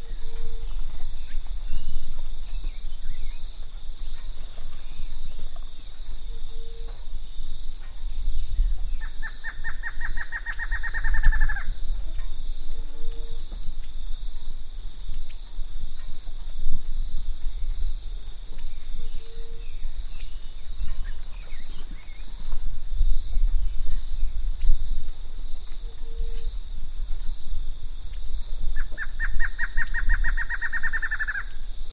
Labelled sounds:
Lined Antshrike (Thamnophilus tenuepunctatus)
- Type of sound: song